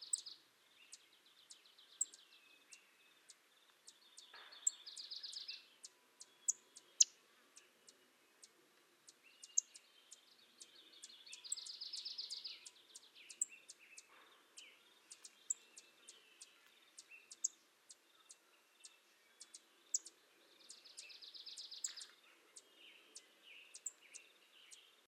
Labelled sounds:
Grace's Warbler (Setophaga graciae)
- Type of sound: call